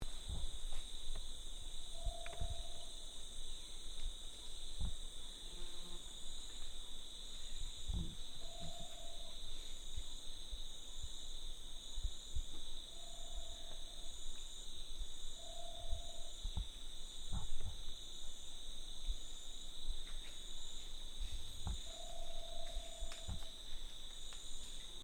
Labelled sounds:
Yellow-spotted Barbet (Buccanodon duchaillui)
- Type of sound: call
- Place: Chimpanzee Camp, Korup National Park, Cameroon
- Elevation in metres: 160
- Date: 2015-03-09 14:30
- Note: Purring calls near Big Boulder above Chimpanzee Camp. Ridgeline primary forest